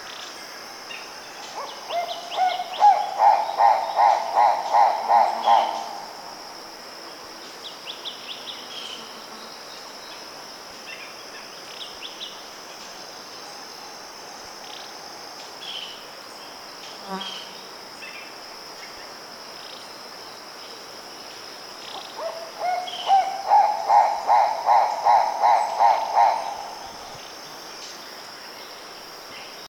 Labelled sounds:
Livingstone's Turaco (Tauraco livingstonii)
- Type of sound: song